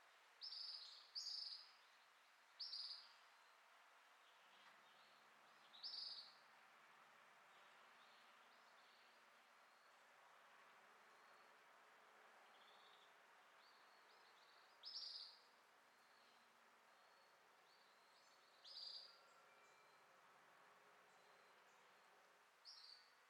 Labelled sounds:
Tropical Kingbird (Tyrannus melancholicus)
- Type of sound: Dawn song
- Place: Zamorano Univ. campus, San Antonio de Oriente, Francisco Morazan, Honduras
- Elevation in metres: 800
- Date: 2016-12-28 06:00
- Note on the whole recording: Recording filtered. University campus residential area, managed landscape